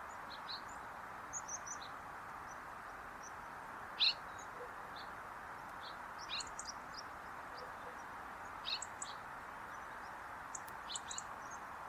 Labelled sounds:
Red-rumped Swallow (Cecropis daurica)
- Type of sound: flight call